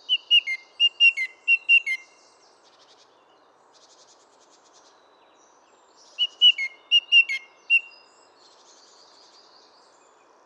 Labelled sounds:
Song Thrush (Turdus philomelos)
- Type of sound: song